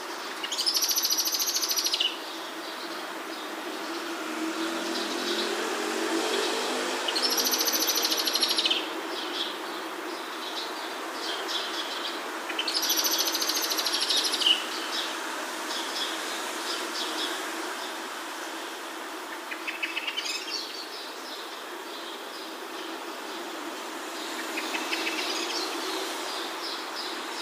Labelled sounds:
Common Blackbird (Turdus merula)
- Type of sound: call
- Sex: male
- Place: Villeurbanne, Rhône, Auvergne-Rhône-Alpes, France
- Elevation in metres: 180
- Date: 2017-02-14 17:00
- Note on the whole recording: Recorded using mobile phone in AAC format and converted to MP3 using Audacity for editing. High pass filter at 300 kHZ. Recorded in an inner courtyard with two trees. Species usually present on or around the trees are Sturnus Vulgaris, Pica Pica, Passer Domesticus and Parus Major. On this particular day a male Blackbird appeared, perched on a branch of the tree, vocalizing. It sounds similar to the alarm call, given in flight but the bird was perched. The resident Starling, which has a nest in the tree next to the one the Blackbird was perched on, came and perched on a branch next to the Blackbird and began vocalizing loudly, producing some particularly harsh high-pitched sounds at one point. I wonder if he was "heckling", trying to drive the Blackbird away